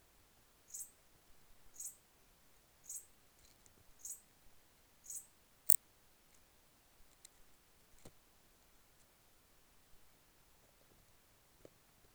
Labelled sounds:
Dark Bush-cricket (Pholidoptera griseoaptera)
- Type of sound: calling song
- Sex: male
- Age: adult
- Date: 2008-09-02 01:00
- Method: studio recording
- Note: original filename: PHGR0803.wav, in großem Droso-Gefäß; Mikro im Gefäß; im Hintergrund Ph. transsylvanica; 4 Verse in 30 min